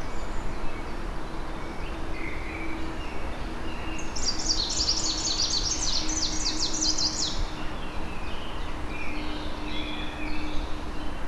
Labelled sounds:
Greenish Warbler (Phylloscopus trochiloides)